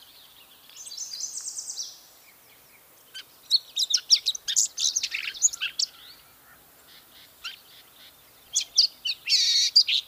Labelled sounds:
Song Sparrow (Melospiza melodia)
- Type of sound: song